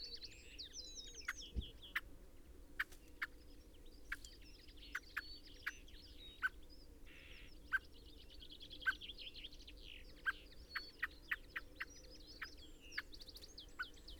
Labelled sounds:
Common Blackbird (Turdus merula)
- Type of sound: call